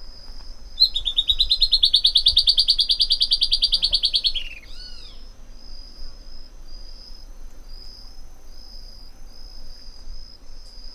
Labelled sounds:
Silvered Antbird (Sclateria naevia)
- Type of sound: song